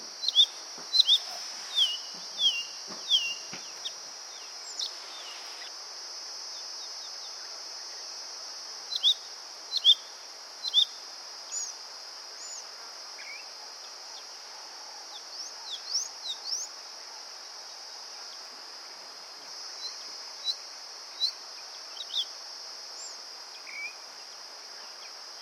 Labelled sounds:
Kalahari Scrub Robin (Cercotrichas paena)
- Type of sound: song
- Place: Kgalagadi South, Kgalagadi District, Botswana
- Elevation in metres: 1000
- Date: 2017-11-18 07:00
- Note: Bird seen and heard calling from a small tree in the Kalahari